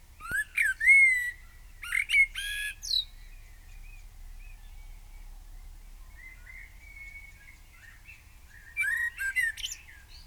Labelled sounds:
Common Blackbird (Turdus merula)
- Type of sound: song